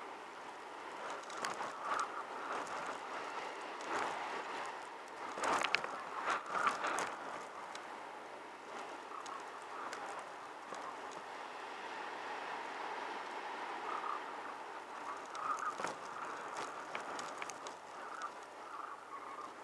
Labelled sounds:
Demoiselle Crane (Grus virgo)
- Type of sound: nocturnal flight call